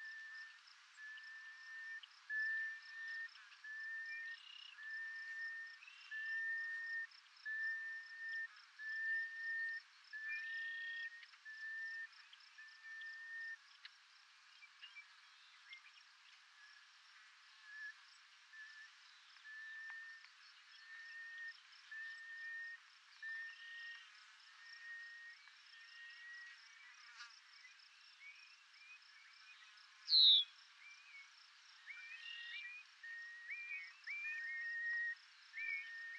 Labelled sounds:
Long-billed Curlew (Numenius americanus)